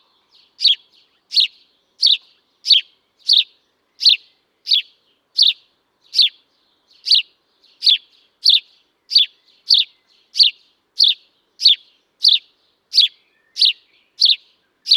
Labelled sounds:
House Sparrow (Passer domesticus)
- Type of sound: song